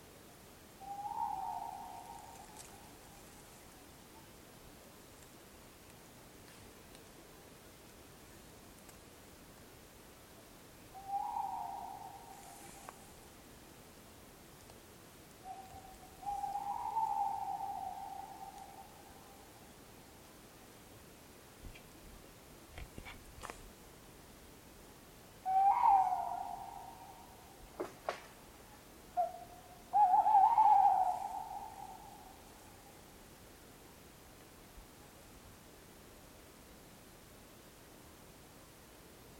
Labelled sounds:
Tawny Owl (Strix aluco)
- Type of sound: song